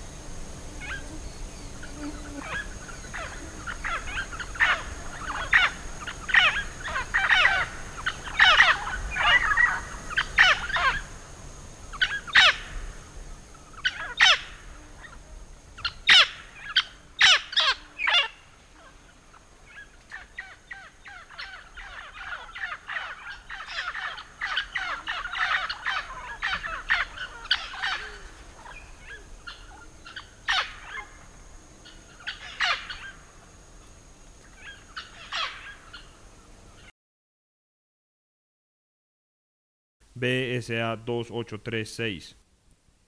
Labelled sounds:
Southern Mealy Amazon (Amazona farinosa)